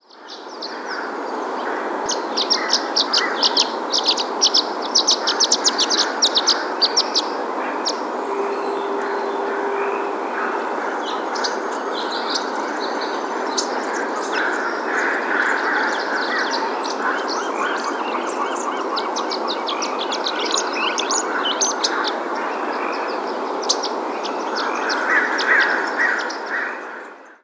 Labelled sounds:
Violet-green Swallow (Tachycineta thalassina)
- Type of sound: call, cheet
- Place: Morro Coast Audubon Society Sweet Springs Nature Preserve (near Baywood-Los Osos), San Luis Obispo County, California, United States
- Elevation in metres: 0
- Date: 2022-04-03 7:23